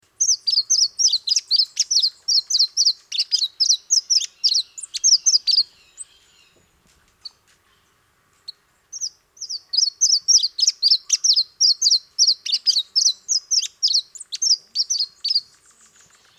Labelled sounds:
Glossy Flowerpiercer (Diglossa lafresnayii)
- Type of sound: song
- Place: Yanacocha reserve, Pichincha, Ecuador
- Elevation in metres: 3300
- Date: 2010-07-05 10:40